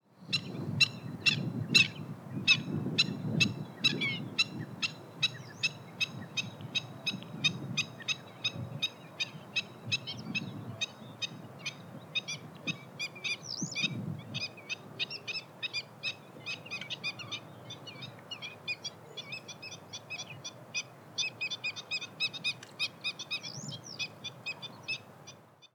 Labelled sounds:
Black-winged Stilt (Himantopus himantopus)
- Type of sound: call, flight call
- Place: Salinas da Ribeira do Almargem, Tavira, Faro, Portugal
- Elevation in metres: 0
- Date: 2021-06-26 20:00